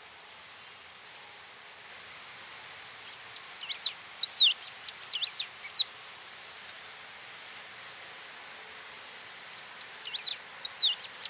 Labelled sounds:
Pampa Finch (Embernagra platensis)